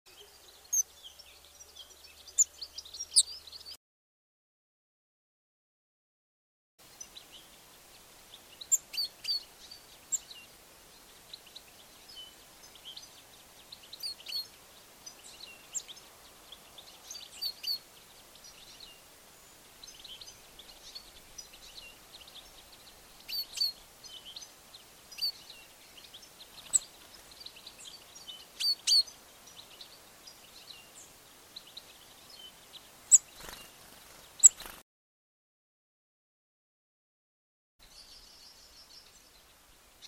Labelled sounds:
Great Tit (Parus major)
- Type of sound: call
- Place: refugio de la serpiente, estepa, Sevilla, Andalucía, Spain
- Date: 2015-12-21
- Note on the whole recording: Compendio de audios de carbonero, cada corte corresponde a momentos que visitan el comedero y el bebedero y vocalizan. Grabación obtenida mediante audiotrampeo, dejando la grabadora en un lugar donde hay un comedero artificial y un punto de agua. El lugar tiene un ecosistema muy particular pues es una serranía repoblada con pino carrasco, Pinus Alepensis, y con uno de los mayores sotobosques de España de palmito, chamaerops Humilis